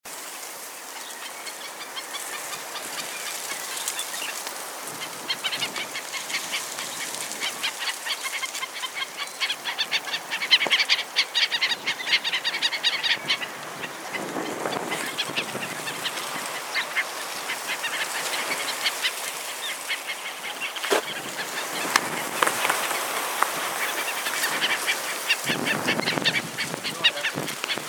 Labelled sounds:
Black-necked Stilt (Himantopus mexicanus)
- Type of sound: call
- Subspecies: knudseni
- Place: Eleele, Kauai County, Hawaii, United States
- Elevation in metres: 10
- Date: 2014-04-08 16:30
- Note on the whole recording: Disturbance vocalizations from adults (same as in XC174957) chasing away other birds from flightless juveniles that were foraging in shallow pond. Wind